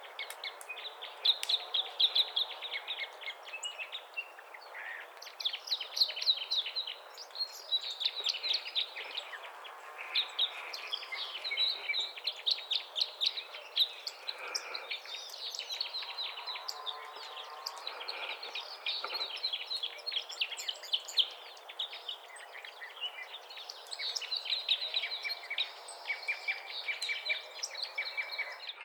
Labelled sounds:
Red Crossbill (Loxia curvirostra)